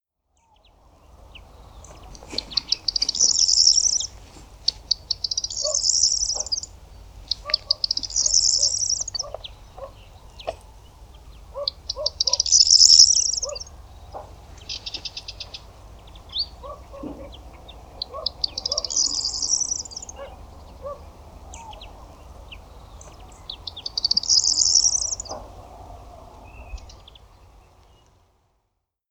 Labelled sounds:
Corn Bunting (Emberiza calandra)
- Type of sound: song
- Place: Roggiano Gravina, Province of Cosenza, Calabria, Italy
- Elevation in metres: 190
- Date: 2022-02-13 10:42